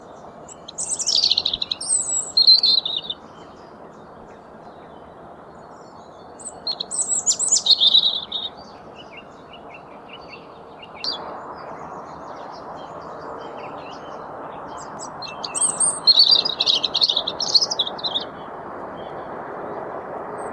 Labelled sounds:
European Robin (Erithacus rubecula)
- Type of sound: song
- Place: Weitmannsee - Südufer - bei Kisssing, Germany
- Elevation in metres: 500
- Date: 2011-03-24 08:30
- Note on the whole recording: Bird perched in a bush at the side of a lake. >> sorry for the rail road noise in background